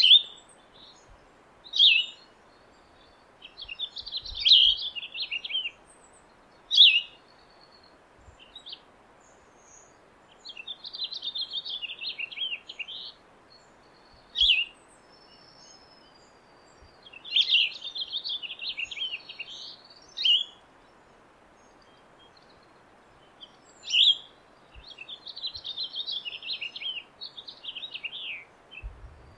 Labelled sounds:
Cassin's Vireo (Vireo cassinii)
- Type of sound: song